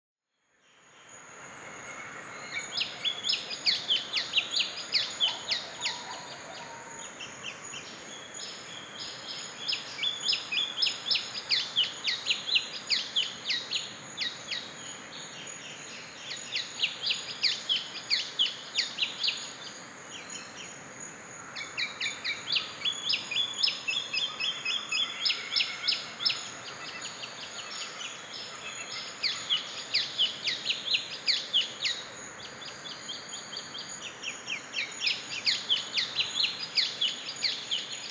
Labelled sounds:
Brown-backed Honeyeater (Ramsayornis modestus)
- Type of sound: song
- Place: Russell River NP, Queensland, Australia
- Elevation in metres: 10
- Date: 2020-01-21 07:30